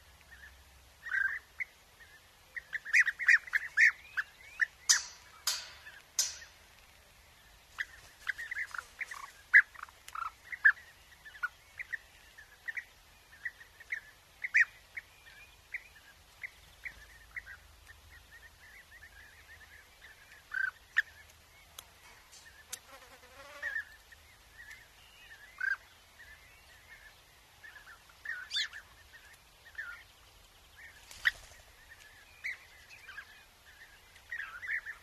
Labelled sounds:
European Bee-eater (Merops apiaster)